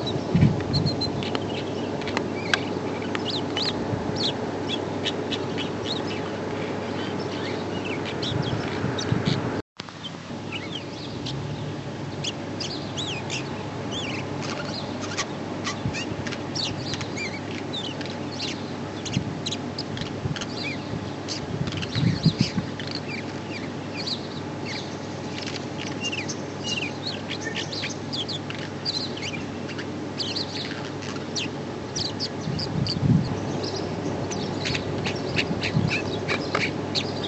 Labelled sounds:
Hooded Wheatear (Oenanthe monacha)
- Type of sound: song